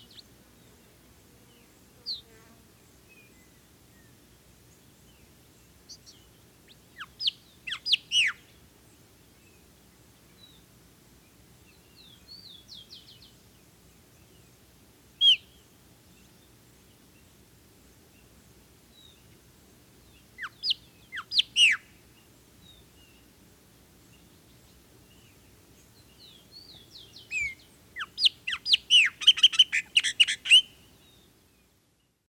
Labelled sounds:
Chopi Blackbird (Gnorimopsar chopi)
- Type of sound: song